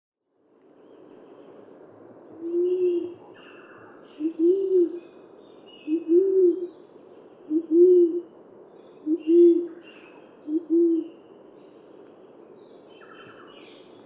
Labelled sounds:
Chilean Pigeon (Patagioenas araucana)
- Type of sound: song
- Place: PN Puyehue-Aguas Calientes, X Región, Chile
- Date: 2018-12-04 08:00